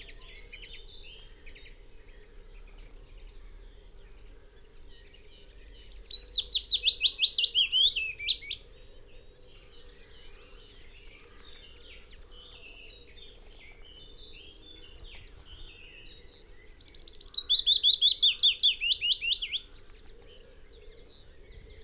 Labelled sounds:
Willow Warbler (Phylloscopus trochilus)
- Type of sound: song